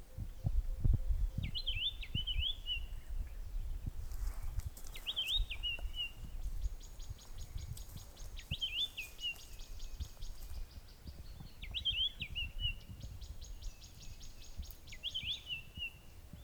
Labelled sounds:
White-browed Scrub Robin (Cercotrichas leucophrys)
- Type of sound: song